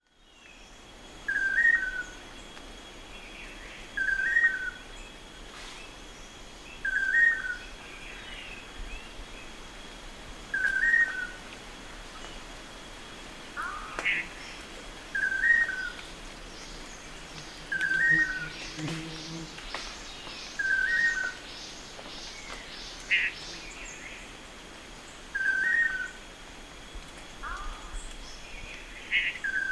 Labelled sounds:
Long-tailed Manakin (Chiroxiphia linearis)
- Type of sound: song
- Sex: male
- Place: Los Tarrales, Suchitepéquez, Guatemala
- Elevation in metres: 750
- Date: 2023-03-31 11:23
- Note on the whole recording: Sounds like two males